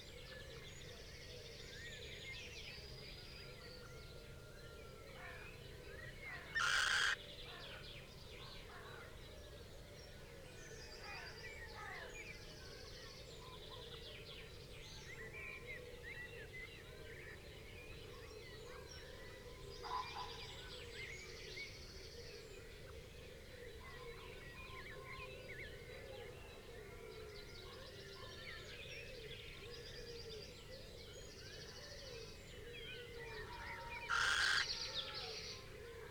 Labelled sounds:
Little Owl (Athene noctua)
- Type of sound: call